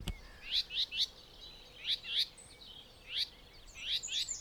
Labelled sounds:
Common Whitethroat (Curruca communis)
- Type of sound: call
- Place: Pontorson, Manche, Normandie, France
- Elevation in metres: 20
- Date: 2020-05-03 10:00